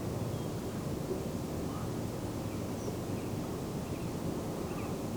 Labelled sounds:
Spotted Flycatcher (Muscicapa striata)
- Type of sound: nocturnal flight call
- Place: Moeskroen, Henegouwen, Waals Gewest, Belgium
- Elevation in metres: 30
- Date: 2020-05-08 03:56